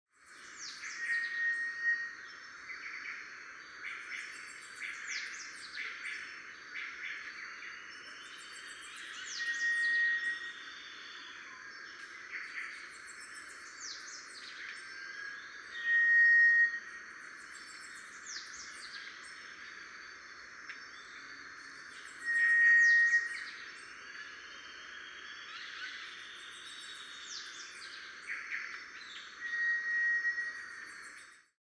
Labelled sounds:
Cinereous Tinamou (Crypturellus cinereus)
- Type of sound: song
- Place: Peperpot, Commewijne, Suriname
- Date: 2007-03-14